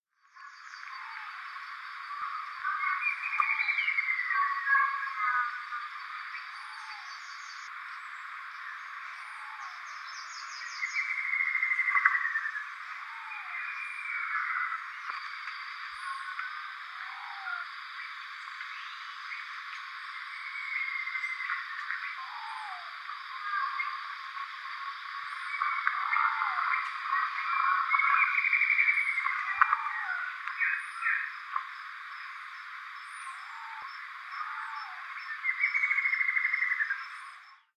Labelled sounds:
Ash-throated Antwren (Herpsilochmus parkeri)
- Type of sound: song
- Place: Abra Patricia road, San Martín, Peru
- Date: 2008-01-04 08:50
- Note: ID certainty 100%. (Archiv. tape 526 side A track 14 seq. A)